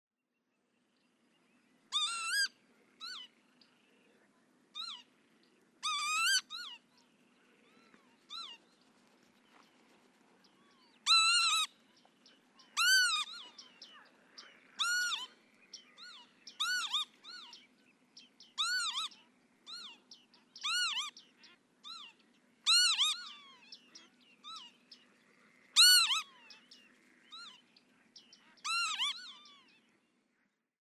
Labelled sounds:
Northern Lapwing (Vanellus vanellus)
- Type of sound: call
- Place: Kowalowy Gród, Podlaskie Voivodeship, Poland
- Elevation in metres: 150
- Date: 2017-07-08 16:00
- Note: habitat: peat mine